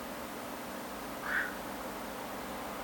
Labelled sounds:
Black-crowned Night Heron (Nycticorax nycticorax)
- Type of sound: nocturnal flight call
- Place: Vescovato, Haute-Corse, Corse, France
- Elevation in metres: 50
- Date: 2020-03-29 04:00